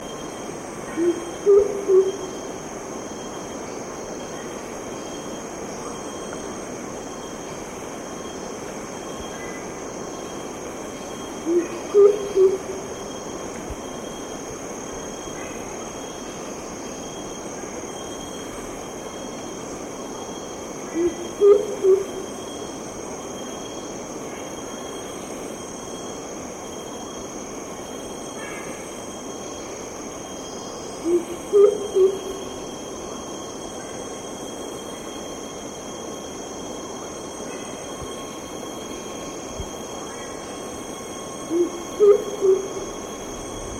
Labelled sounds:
Ivory-billed Coucal (Centropus menbeki)
- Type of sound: song
- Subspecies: menbeki
- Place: Tangguh, West Papua, Indonesia
- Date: 2002-03-29 15:25